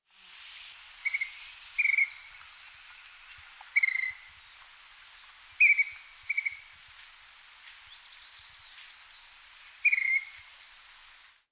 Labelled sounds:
Tumbes Tyrant (Tumbezia salvini)
- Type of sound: call
- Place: El Limon, Lambayeque, Peru
- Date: 2007-12-25 05:50
- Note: ID certainty 100%. (Archiv. tape 521 side A track 84 seq. A)